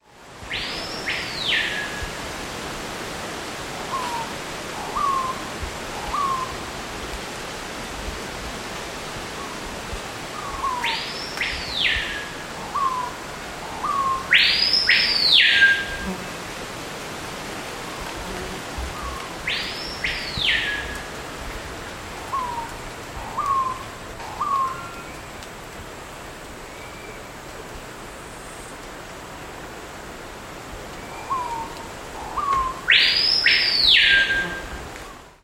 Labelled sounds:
Screaming Piha (Lipaugus vociferans)
- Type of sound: song
- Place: Rio Grande forest reserve, Bolívar, Venezuela
- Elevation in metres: 160
- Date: 2015-02-05 10:00